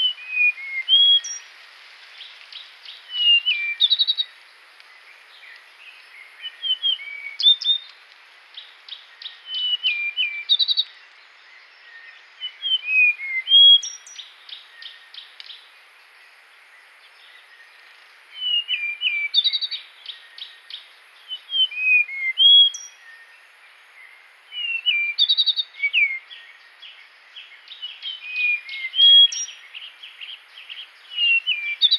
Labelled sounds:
Brown Scrub Robin (Cercotrichas signata)
- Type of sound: song